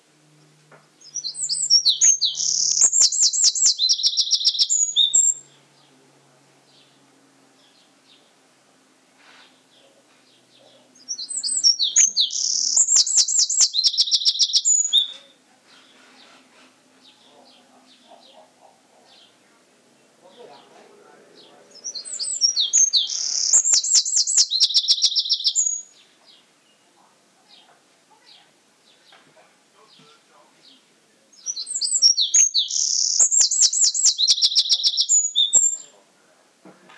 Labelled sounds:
Eurasian Wren (Troglodytes troglodytes)
- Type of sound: song
- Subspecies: indigenus
- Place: Knott End-on-Sea, Fylde, Lancashire, England, United Kingdom
- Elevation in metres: 0
- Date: 2017-04-18 09:24